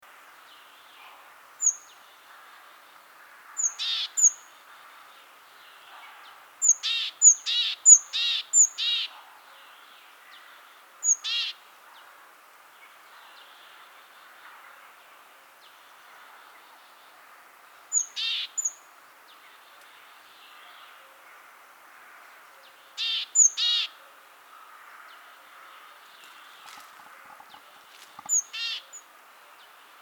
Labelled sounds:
Great Tit (Parus major)
- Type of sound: call
- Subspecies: kapustini
- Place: Terelj, Erdene, Töv, Mongolia
- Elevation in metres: 1500
- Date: 2017-06-09 07:31